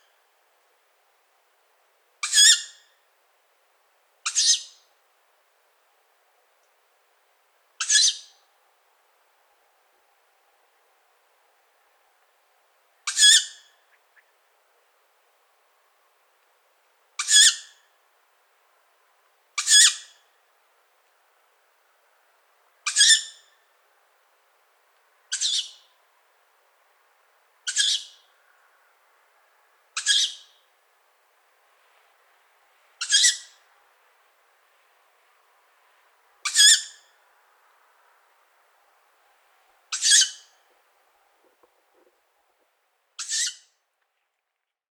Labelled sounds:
Tawny Owl (Strix aluco)
- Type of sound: begging call